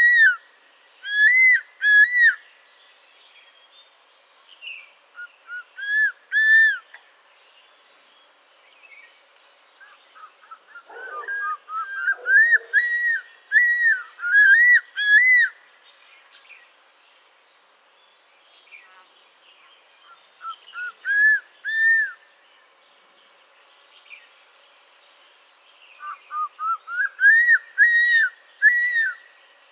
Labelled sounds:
Crested Serpent Eagle (Spilornis cheela)
- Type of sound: flight call